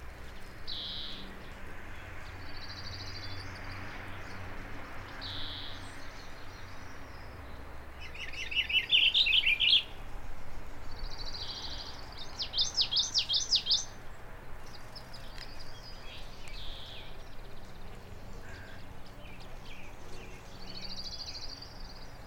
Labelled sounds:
Common Yellowthroat (Geothlypis trichas)
- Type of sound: song